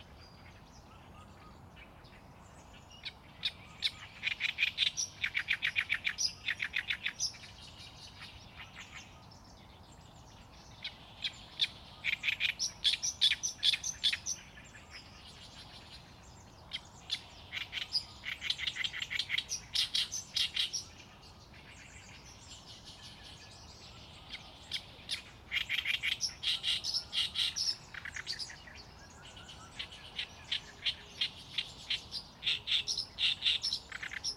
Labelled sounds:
Oriental Reed Warbler (Acrocephalus orientalis)
- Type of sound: song